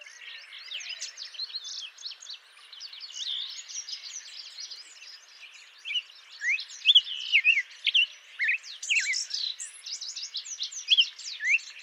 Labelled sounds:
Black-headed Grosbeak (Pheucticus melanocephalus)
- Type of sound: song